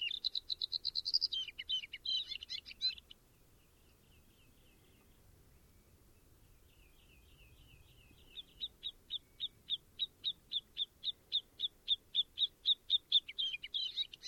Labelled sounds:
Bluethroat (Luscinia svecica)
- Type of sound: song